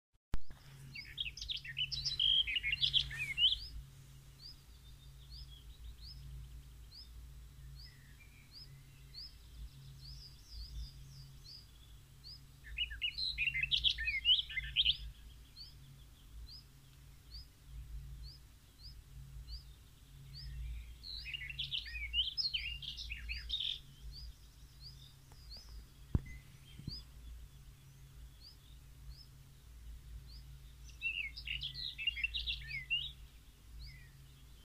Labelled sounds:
Barred Warbler (Curruca nisoria)
- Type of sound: song
- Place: Brandenburg (near Jüterbog), Brandenburg, Germany
- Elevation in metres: 100
- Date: 2017-05-23 06:00